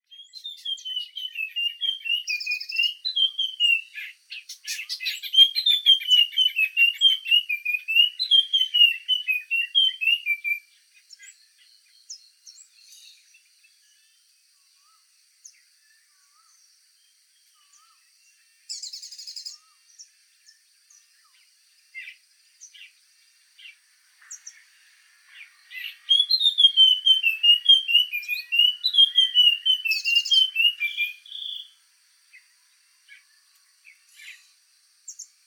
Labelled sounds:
Puff-throated Babbler (Pellorneum ruficeps)
- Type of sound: song
- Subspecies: acrum
- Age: adult
- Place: Timah Tasoh Dam, Perlis, Malaysia
- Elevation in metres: 30
- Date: 2024-02-12 08:00